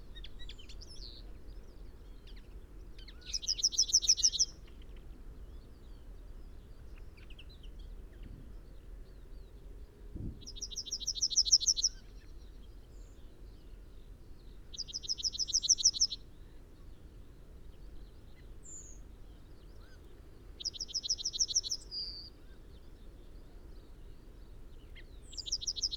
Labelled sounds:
Yellowhammer (Emberiza citrinella)
- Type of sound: song